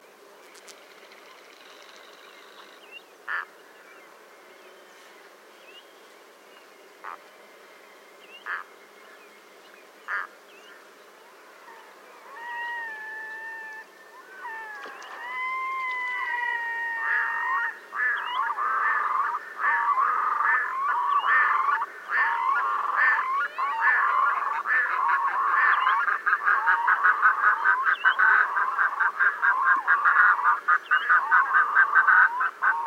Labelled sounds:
Red-throated Loon (Gavia stellata)
- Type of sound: call, flight call
- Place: Risvika, Tromsø, Troms, Norway
- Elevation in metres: 18
- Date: 2018-07-27 23:00
- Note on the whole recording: Zoom F4 Telinga MKII stereo